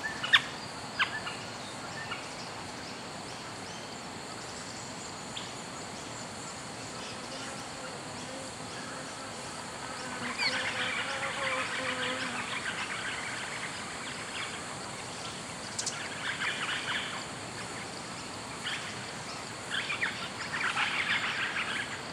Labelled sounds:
Pale-headed Rosella (Platycercus adscitus)